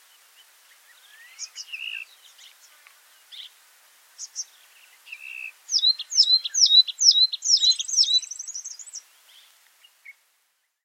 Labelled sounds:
Golden-breasted Bunting (Emberiza flaviventris)